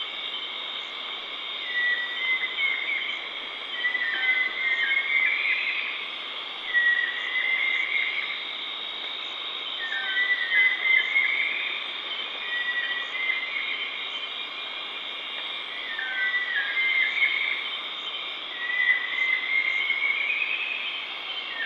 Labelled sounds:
Hook-billed Kingfisher (Melidora macrorrhina)
- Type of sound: song